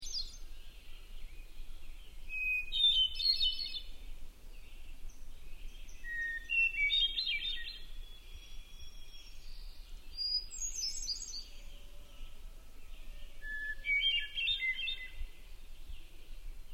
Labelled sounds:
Hermit Thrush (Catharus guttatus)
- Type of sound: song
- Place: Fish Creek Ponds, Santa Clara (near Saranac Lake), Franklin County, New York, United States
- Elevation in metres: 480
- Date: 2014-06-28 06:00
- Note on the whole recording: Singing 20m up in very top of dead tree at sunrise. Natural sound